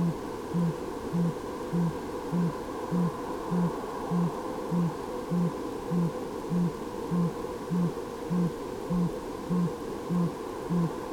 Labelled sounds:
Japanese Scops Owl (Otus semitorques)
- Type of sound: song